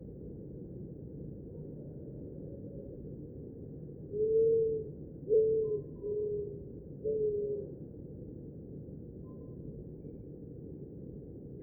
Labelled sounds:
Eared Dove (Zenaida auriculata)
- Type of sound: song
- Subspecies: auriculata
- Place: Plaza Panama, Vitacura, Santiago, Región Metropolitana, Chile
- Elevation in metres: 750
- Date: 2017-06-07 12:00